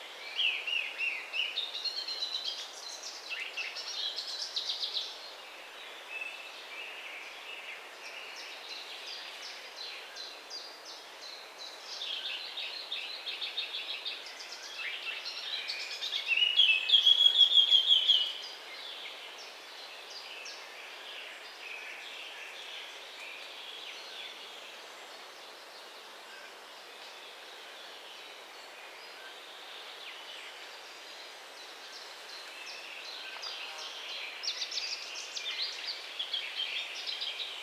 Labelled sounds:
Eurasian Blackcap (Sylvia atricapilla)
- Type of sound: song
- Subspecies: atricapilla
- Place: Benkenteich, near Torgau, Sachsen, Germany
- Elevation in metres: 100
- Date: 2007-06-24 11:30
- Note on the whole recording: abberant song of a probably deaf bird – same individual in XC344640, XC344639, XC344638, XC344637